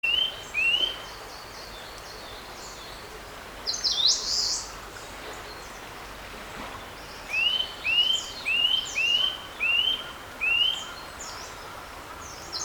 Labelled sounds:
Eurasian Nuthatch (Sitta europaea)
- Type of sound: song
- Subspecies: amurensis
- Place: Mikhaylovskiy rayon, Primorskiy kray, Russian Federation
- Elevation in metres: 260
- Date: 2016-05-13 07:00